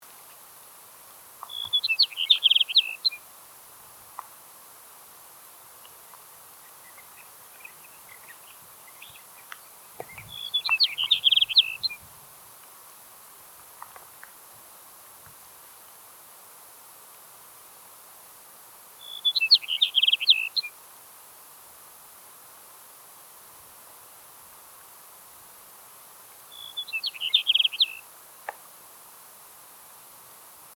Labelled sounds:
Sagebrush Sparrow (Artemisiospiza nevadensis)
- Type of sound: song
- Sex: male
- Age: adult
- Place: Owyhee sagebrush sea, Elko County, Nevada, United States
- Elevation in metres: 1600
- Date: 2021-06-25 08:00
- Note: About 25m away in endless sea of sagebrush